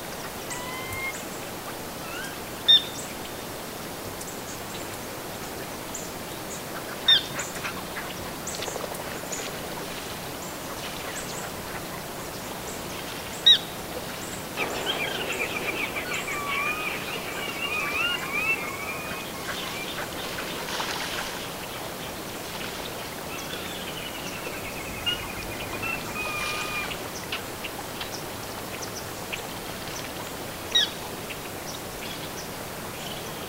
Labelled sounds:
Sora (Porzana carolina)
- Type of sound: call